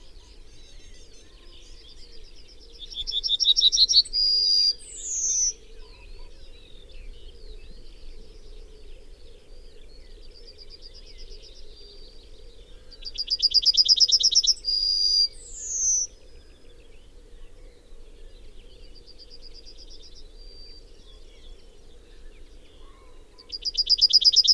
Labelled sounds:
Yellowhammer (Emberiza citrinella)
- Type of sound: song